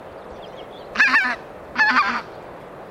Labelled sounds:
Greater White-fronted Goose (Anser albifrons)
- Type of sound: call
- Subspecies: flavirostris
- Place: Carn Friars Farm, St Mary's, Isles of Scilly, England, United Kingdom
- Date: 2013-03-06 17:12
- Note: Group of 6 birds (all second cal-y spring) foraging in grassy field: same as XC118578, XC123890 and XC123892. These birds were flushed by a dog walker and having returned to same field, they became rather vocal, though bouts of calls were rather sporadic and not sustained. Recording unedited other than to remove long periods of silence. The rather loud 'rushing' sound in the background is a combination of wind and sea